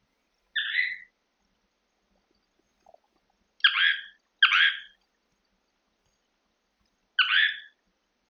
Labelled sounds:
Snow-capped Manakin (Lepidothrix nattereri)
- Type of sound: call
- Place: Near Faz Araçatuba, Lambari D'Oeste, Mato Grosso, Brazil
- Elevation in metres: 220
- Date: 2013-06-26 06:30